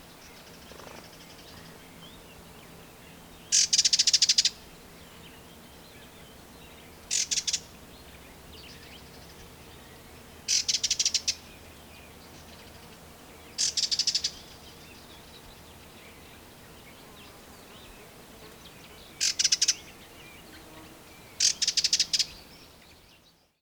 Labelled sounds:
Sardinian Warbler (Curruca melanocephala)
- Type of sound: call